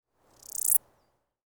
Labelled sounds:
Stal's Saddle Bush-cricket (Lluciapomaresius stalii)
- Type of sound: calling song
- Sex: male
- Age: adult
- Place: Puerto de Navacerrada, Cercedilla, Comunidad de Madrid, Spain
- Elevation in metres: 1800
- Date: 2016-08-13 14:35
- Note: Temperature unknown. High-pass filtered. ? + me66